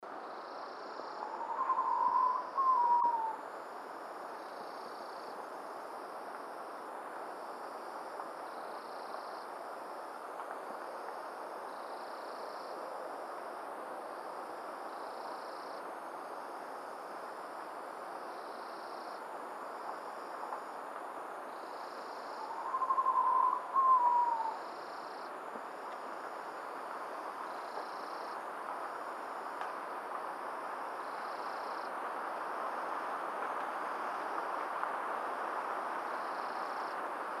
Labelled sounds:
Philippine Pitta (Erythropitta erythrogaster)
- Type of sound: song
- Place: Park HQ lower area, Samar Island NP, Eastern Visayas, Philippines
- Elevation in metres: 190
- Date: 2020-02-17 15:40